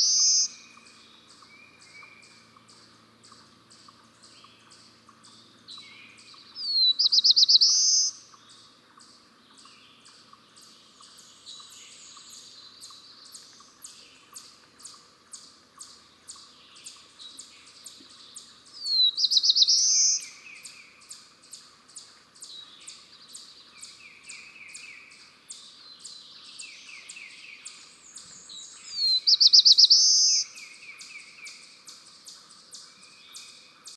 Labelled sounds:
Black-throated Blue Warbler (Setophaga caerulescens)
- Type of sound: song